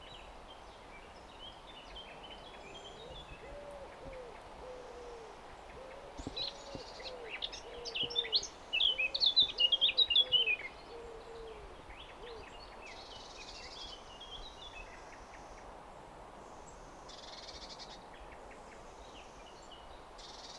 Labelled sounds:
Eurasian Blackcap (Sylvia atricapilla)
- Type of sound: song